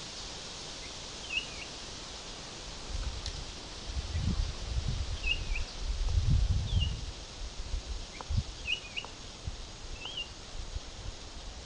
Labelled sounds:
Yellow Oriole (Icterus nigrogularis)
- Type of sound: song